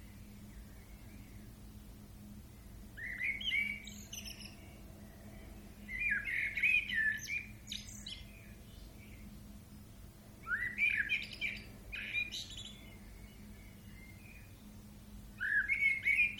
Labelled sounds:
Common Blackbird (Turdus merula)
- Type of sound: song